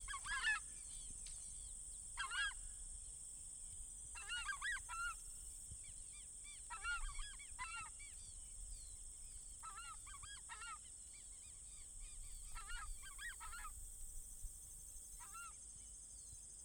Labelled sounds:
Southern Screamer (Chauna torquata)
- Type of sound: song
- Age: adult
- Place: Cañada de las Ovejas, Colón, Entre Ríos, Argentina
- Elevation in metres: 30
- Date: 2021-02-13 17:00